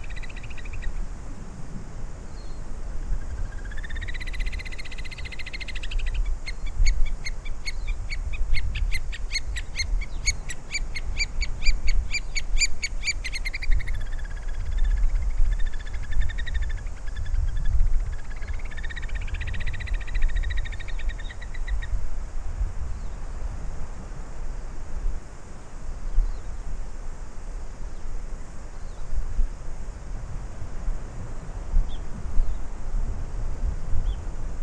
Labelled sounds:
Variable Oystercatcher (Haematopus unicolor)
- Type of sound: song